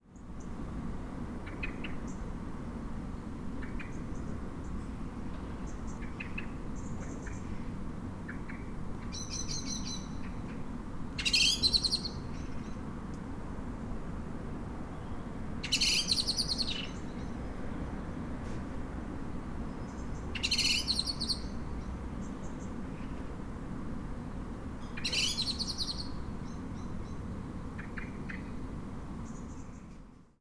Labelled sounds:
Common Blackbird (Turdus merula)
- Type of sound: call
- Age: adult
- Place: Ireland (near Bangor), Ards And North Down, Northern Ireland, United Kingdom
- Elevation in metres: 60
- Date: 2013-11-24 07:30
- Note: Blackbirds are renowned for being alarmists. This clip contains a selection of their edgy calls. Lower-pitched 'chook' calls feature at 0:01 (three repeats of the same note), 0:03 (two repeats) and 0:06 (three repeats). Two less loud 'chook' bursts follow. Higher-pitched 'chink' notes are at 0:09 (five repeats). Alarm rattles are at 0:11, 0:15, 0:20 and 0:25. After this, less loud 'chink' calls feature, giving way to a final 'chook' series (three repeats) at 0:27. Note how the three types of agitated calls - from lower chook to higher chink to 'wall of sound' alarm - are interchangeable and are at the whim of the bird. All calls were made by the same bird